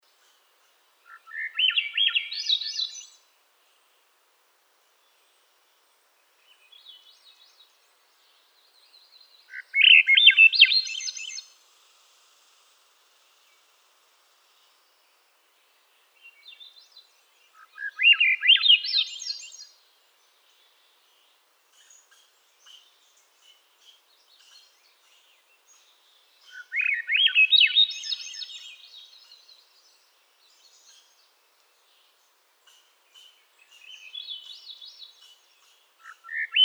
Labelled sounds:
Swainson's Thrush (Catharus ustulatus)
- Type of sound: song
- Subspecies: swainsoni
- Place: Trout Creek, Wells Gray Provincial Park, British Columbia, Canada
- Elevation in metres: 750
- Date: 2014-06-28 05:37